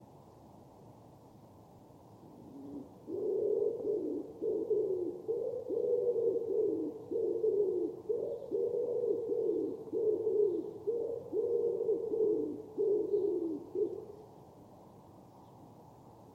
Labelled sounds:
Common Wood Pigeon (Columba palumbus)
- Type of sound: song
- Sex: male
- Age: adult
- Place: Vasaparken, Stockholm (near Stockholm), Stockholm Municipality, Stockholms län, Sweden
- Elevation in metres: 30
- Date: 2023-05-06 06:00